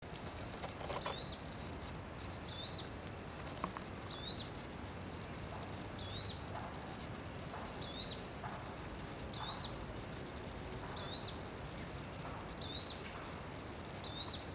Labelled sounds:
Yellow-bellied Flycatcher (Empidonax flaviventris)
- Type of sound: call
- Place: Ecoparque El Espino, Santa Tecla, La Libertad, El Salvador
- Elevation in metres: 1100
- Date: 2014-02-14 08:46